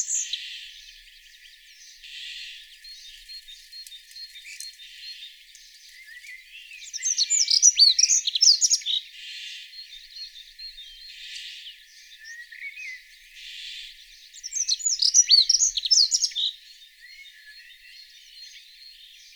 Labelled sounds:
Dunnock (Prunella modularis)
- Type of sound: song